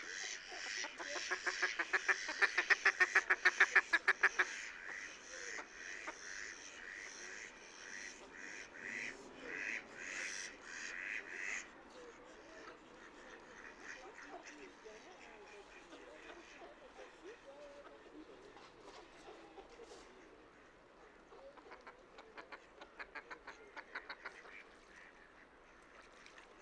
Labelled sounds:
Mallard (Anas platyrhynchos)
- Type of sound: call
- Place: Jardin Lecoq, Clermont-Ferrand, Puy-de-Dôme, Auvergne-Rhône-Alpes, France
- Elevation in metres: 380
- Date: 2024-01-20 15:50